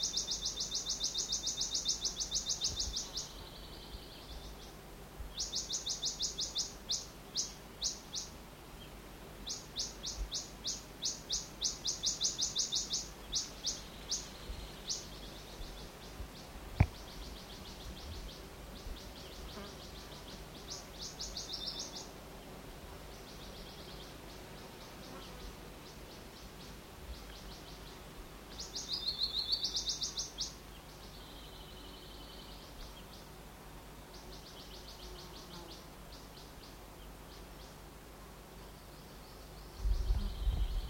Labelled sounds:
Chinese Leaf Warbler (Phylloscopus yunnanensis)
- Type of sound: song